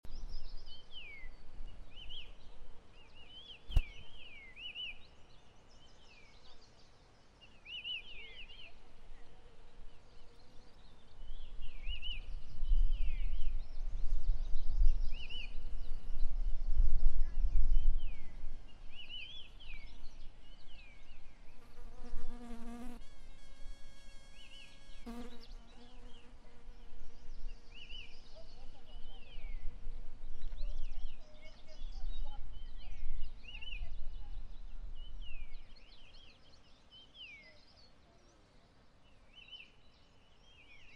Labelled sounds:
Elliot's Laughingthrush (Trochalopteron elliotii)
- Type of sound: call
- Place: Yaan Shi, Sichuan Sheng, China
- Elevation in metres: 1100
- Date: 2016-06-07 15:00